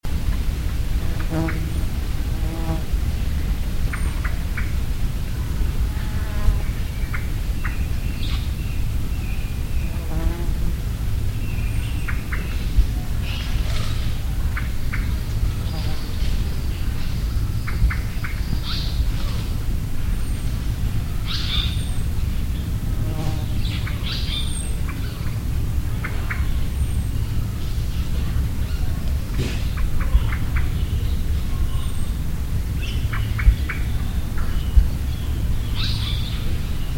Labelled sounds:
Japanese Thrush (Turdus cardis)
- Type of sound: alarm call
- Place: Hunan province Yueyang Dong Ting Lake, China
- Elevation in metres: 30
- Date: 2010-06-11